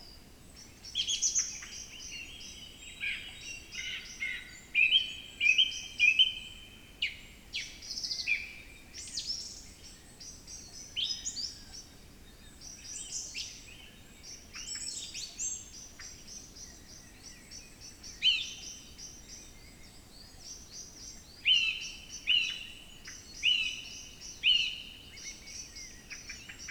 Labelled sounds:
Song Thrush (Turdus philomelos)
- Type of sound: song